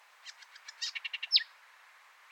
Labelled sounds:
House Wren (Troglodytes aedon)
- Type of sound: song
- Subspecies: beani
- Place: San Miguel, Cozumel, Quintana Roo, Mexico
- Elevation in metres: 10
- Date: 2016-08-11 15:00